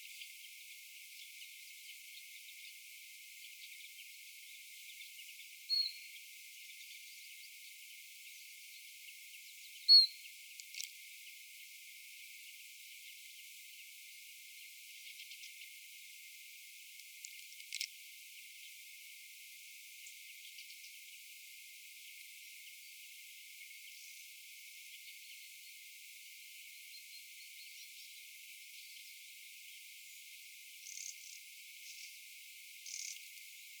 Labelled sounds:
Common Chiffchaff (Phylloscopus collybita)
- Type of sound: call